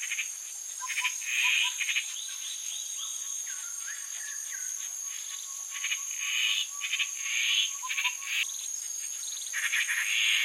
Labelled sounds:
Fluffy-backed Tit-Babbler (Macronus ptilosus)